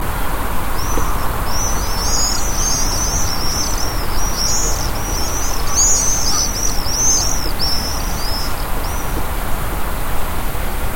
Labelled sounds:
Common Swift (Apus apus)
- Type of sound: song
- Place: Selva, Levico Terme, Trentino, Italy
- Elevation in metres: 600
- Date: 2011-07-18 21:10
- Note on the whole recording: large flock flying overhead